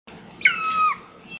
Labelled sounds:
Chestnut-crowned Antpitta (Grallaria ruficapilla)
- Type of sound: call
- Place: Quebrada Shambo, Zona Reservada Laquipampa, Ferrenafe, Lambayeque, Peru
- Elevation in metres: 1400